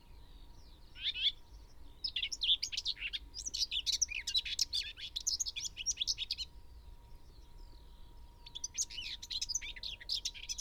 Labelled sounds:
Common Whitethroat (Curruca communis)